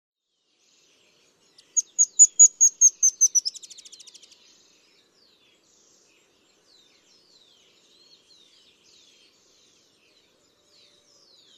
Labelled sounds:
Ash-browed Spinetail (Cranioleuca curtata)
- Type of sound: song
- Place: El Encanto Lodge, Palestina, Huila, Colombia
- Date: 2021-11-17 05:15